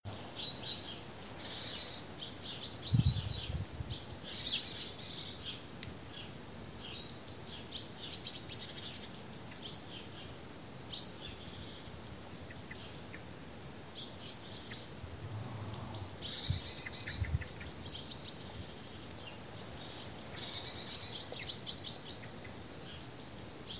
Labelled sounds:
Great Tit (Parus major)
- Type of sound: alarm call, call
- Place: Soto del Real - Reserva de la biosfera Cuencas altas de los ríos Manzanares, Lozoya y Guadarrama, Spain
- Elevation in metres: 1000
- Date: 2020-02-10 13:03